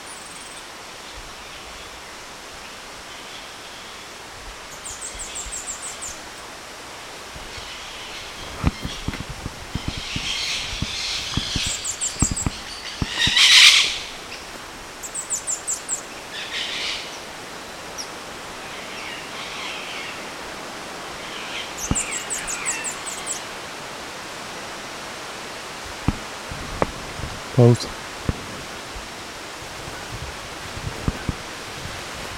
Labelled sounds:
Cinnamon Hummingbird (Amazilia rutila)
- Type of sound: song